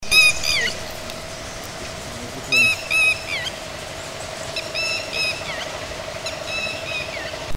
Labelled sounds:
Red-wattled Lapwing (Vanellus indicus)
- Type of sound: call
- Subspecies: indicus
- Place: Garija Temple, Kosi River, Uttarakhand, India
- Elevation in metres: 600
- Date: 2011-03-03
- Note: Flushed from the roadside entrance to the Kosi River